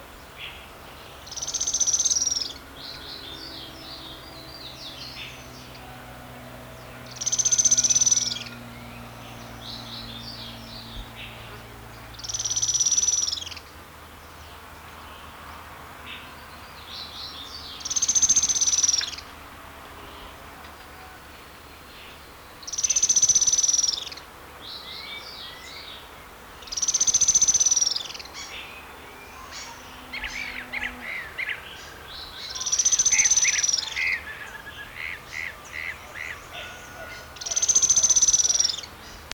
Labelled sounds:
Olive Spinetail (Cranioleuca obsoleta)
- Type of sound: song